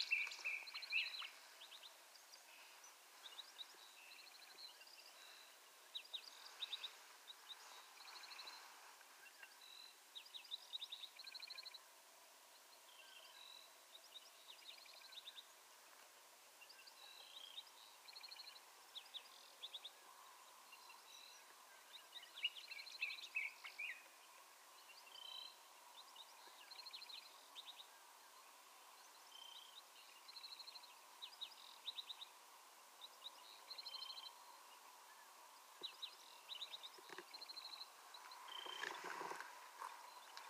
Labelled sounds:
Curve-billed Thrasher (Toxostoma curvirostre)